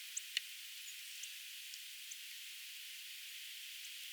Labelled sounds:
Little Bunting (Emberiza pusilla)
- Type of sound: call
- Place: Baikal Ringing Station, Tankhoy, Irkutsk, Russian Federation
- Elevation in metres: 440
- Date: 2018-05-20 07:27